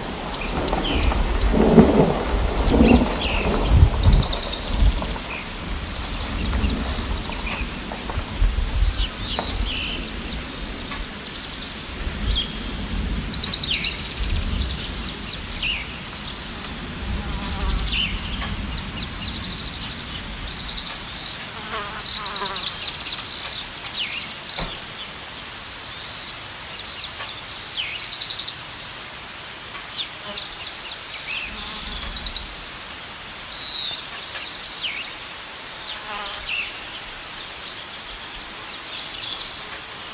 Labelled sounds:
Red Crossbill (Loxia curvirostra)
- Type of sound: song